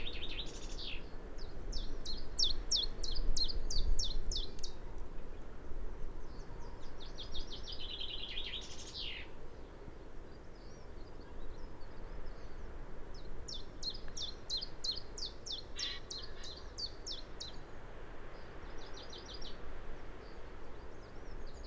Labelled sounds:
Common Chiffchaff (Phylloscopus collybita)
- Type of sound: song
- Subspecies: collybita
- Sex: male
- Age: adult
- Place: Ryedale District (near West Lutton), North Yorkshire, England, United Kingdom
- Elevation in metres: 100
- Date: 2022-04-13 08:29